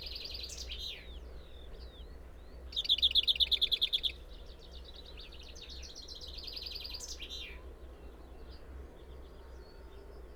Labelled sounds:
Lesser Whitethroat (Curruca curruca)
- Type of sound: song
- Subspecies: curruca
- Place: Ryedale District (near Helperthorpe), North Yorkshire, England, United Kingdom
- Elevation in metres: 80
- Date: 2022-05-04 07:23